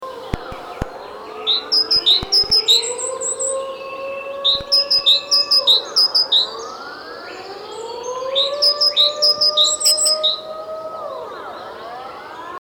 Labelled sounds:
Great Tit (Parus major)
- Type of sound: bomb alarm or not, this great tit keeps singing!
- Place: Dwingelderveld, Drenthe, Netherlands
- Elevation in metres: 5
- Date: 2009-04-06